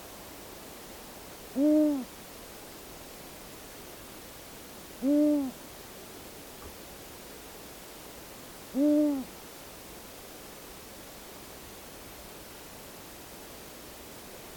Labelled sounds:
Long-eared Owl (Asio otus)